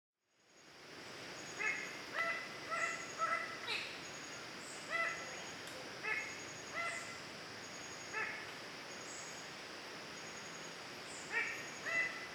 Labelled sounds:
Red Bird-of-paradise (Paradisaea rubra)
- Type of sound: call, song
- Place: Kota Waisai, Kabupaten Raja Ampat, Papua Barat, Indonesia
- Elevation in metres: 30
- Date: 2019-08-27 08:00